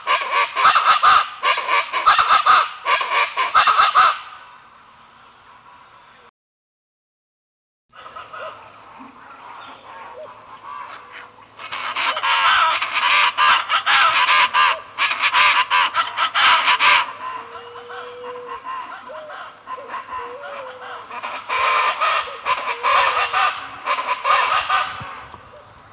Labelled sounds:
Chaco Chachalaca (Ortalis canicollis)
- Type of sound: song